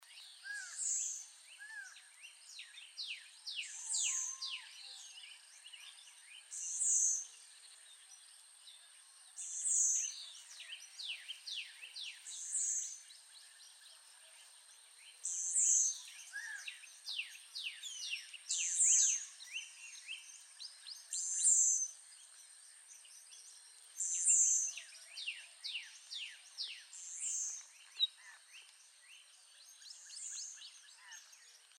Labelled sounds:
Blue-black Grassquit (Volatinia jacarina)
- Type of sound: song
- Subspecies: splendens
- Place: Las Cabras, Álamos, Sonora, Mexico
- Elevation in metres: 300
- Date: 2018-07-21 05:38
- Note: no annotation, ID later after listening to the recording; the species was seen at this location and is probably the same individual as was recorded on 22 July; seems to be a summer migrant to this area